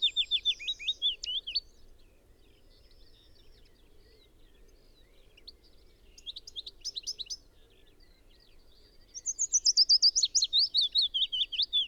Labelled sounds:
Willow Warbler (Phylloscopus trochilus)
- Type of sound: song